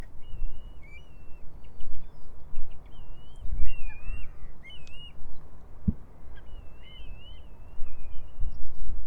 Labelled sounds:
Grey Plover (Pluvialis squatarola)
- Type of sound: call
- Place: Almansil (near Faro), Loulé, Faro District, Portugal
- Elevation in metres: 0
- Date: 2022-09-30 12:15